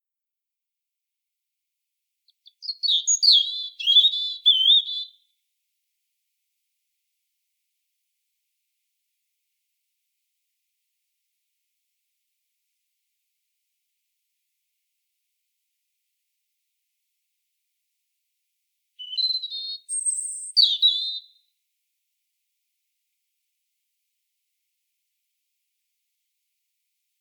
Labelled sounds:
European Robin (Erithacus rubecula)
- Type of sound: song
- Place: Essen-Werden, Ruhrgebiet, Nordrhein-Westfalen, Germany
- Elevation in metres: 110
- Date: 2017-03-25 02:34